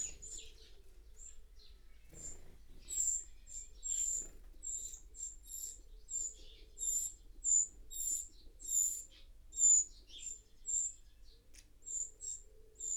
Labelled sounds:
Eurasian Wren (Troglodytes troglodytes)
- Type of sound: call